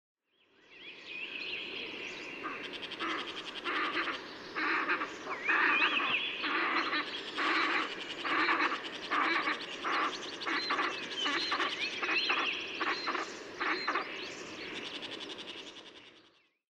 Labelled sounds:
Blue Eared Pheasant (Crossoptilon auritum)